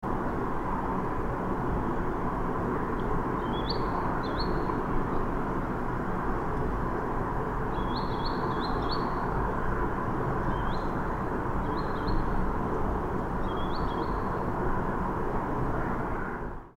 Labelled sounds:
Green Sandpiper (Tringa ochropus)
- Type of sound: nocturnal flight call
- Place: Pihlajamäki, Helsinki, Uusimaa, Finland
- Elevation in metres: 40
- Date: 2024-04-12 22:39